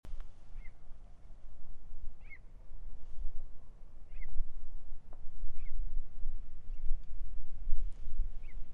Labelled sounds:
Andean Flicker (Colaptes rupicola)
- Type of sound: call
- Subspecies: puna
- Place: Milloc Bog, Junin, Peru
- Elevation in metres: 4600
- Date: 2016-08-01 15:30